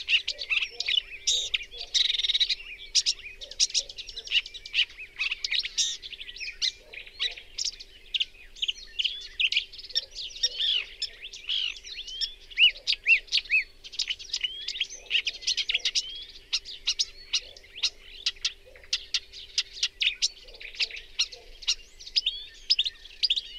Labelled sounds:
Marsh Warbler (Acrocephalus palustris)
- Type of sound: song